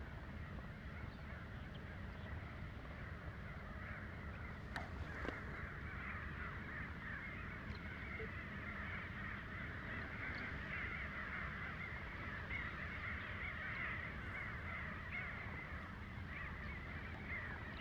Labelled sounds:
Pin-tailed Sandgrouse (Pterocles alchata)
- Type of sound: flight call
- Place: Dubai, United Arab Emirates
- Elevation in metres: 70
- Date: 2022-10-29 08:30